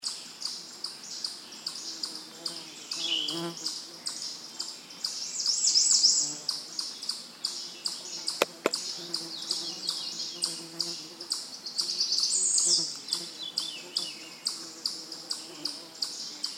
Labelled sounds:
American Redstart (Setophaga ruticilla)
- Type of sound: song
- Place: Hector, Schuyler County, New York, United States
- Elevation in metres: 550
- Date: 2018-06-17 12:00
- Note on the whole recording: Bird sang two different notes alternately